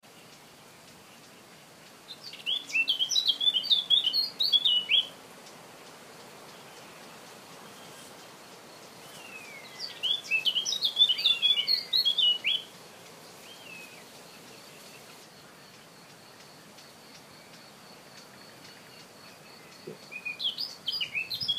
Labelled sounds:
Eurasian Blackcap (Sylvia atricapilla)
- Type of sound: song
- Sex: male
- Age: adult
- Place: Shedijeve, Novosanzhars'kyi district, Poltavs'ka oblast, Ukraine
- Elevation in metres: 80
- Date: 2016-05-21 10:00